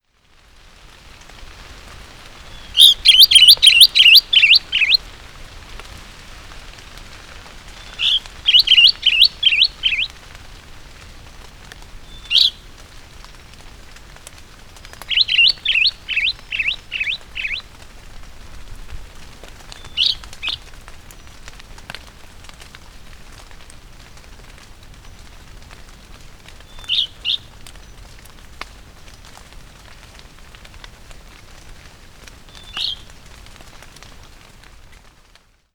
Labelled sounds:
White-throated Wren-Babbler (Napothera pasquieri)
- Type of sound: alarm call, song
- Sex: male
- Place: Lao Chải, Mù Cang Chải, Yên Bái, Vietnam
- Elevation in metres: 2200
- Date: 2019-03-08 10:30